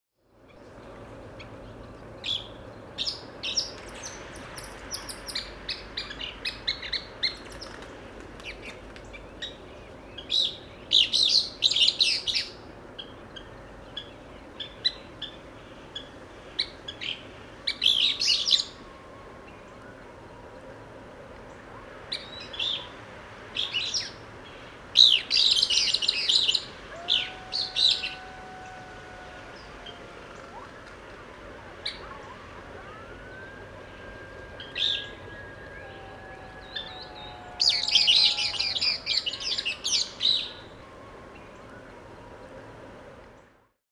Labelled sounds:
Couch's Kingbird (Tyrannus couchii)
- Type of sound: call, flight call
- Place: Bentsen-Rio Grande SP, Texas, United States
- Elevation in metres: 40
- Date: 2015-05-13 08:24